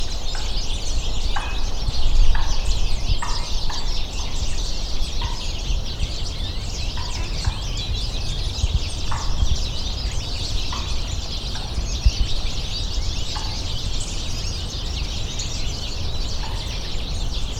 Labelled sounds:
Wild Turkey (Meleagris gallopavo)
- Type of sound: call
- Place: Michigan, Seven Ponds Nature Center, United States
- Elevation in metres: 250
- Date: 2008-03-17
- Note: Clucking call note, anxiety call?